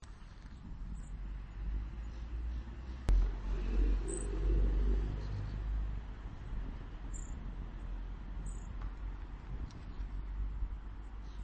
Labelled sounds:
Eurasian Nuthatch (Sitta europaea)
- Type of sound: alarm call, call, duet
- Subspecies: caesia
- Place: Gmina Kęty (near Kęty), Powiat oświęcimski, Małopolskie, Poland
- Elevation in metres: 280
- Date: 2021-04-28 13:30